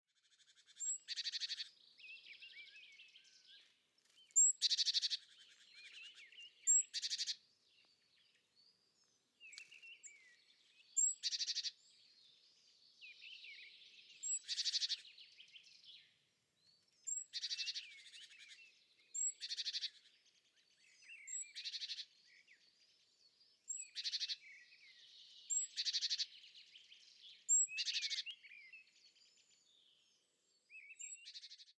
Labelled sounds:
Great Tit (Parus major)
- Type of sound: alarm call
- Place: Lac Blanc 1200 (Col du Calvaire) (near Le Bonhomme), Haut-Rhin, Grand Est, France
- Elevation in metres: 1100
- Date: 2023-04-05 08:30